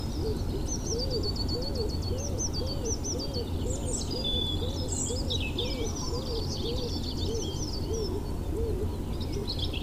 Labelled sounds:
Stock Dove (Columba oenas)
- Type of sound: call
- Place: Loosbroek, Bernheze, Noord-Brabant, Netherlands
- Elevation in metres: 10
- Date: 2021-05-01 07:17